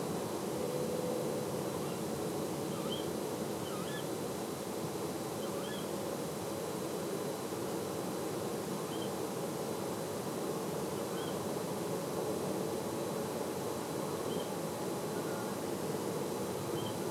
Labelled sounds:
Tawny Owl (Strix aluco)
- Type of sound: call